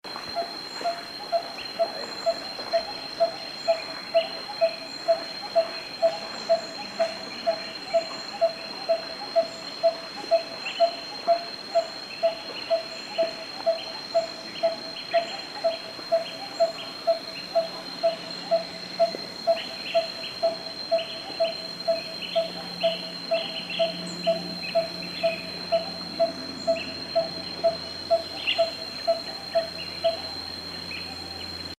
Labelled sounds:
Coppersmith Barbet (Psilopogon haemacephalus)
- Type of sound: song
- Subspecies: haemacephalus
- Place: Luzon; Laguna Province; Mt. Makiling Forest Reserve, Philippines
- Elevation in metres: 160
- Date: 2010-04-09